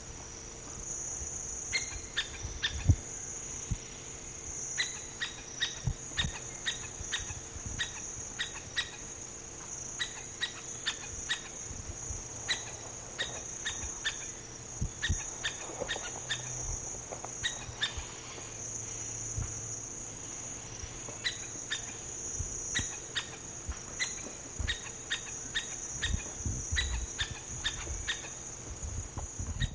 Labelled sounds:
Golden-cheeked Woodpecker (Melanerpes chrysogenys)
- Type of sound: call